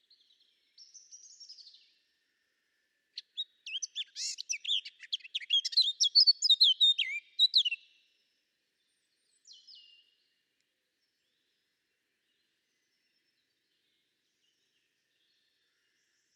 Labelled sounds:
Eurasian Blackcap (Sylvia atricapilla)